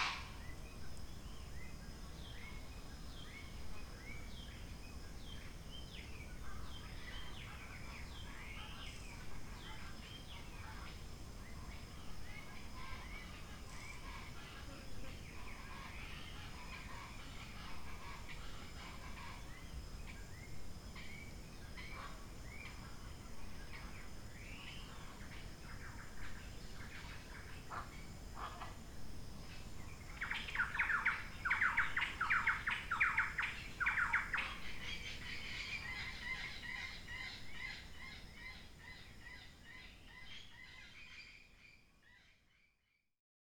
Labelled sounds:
Chaco Chachalaca (Ortalis canicollis)
- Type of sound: call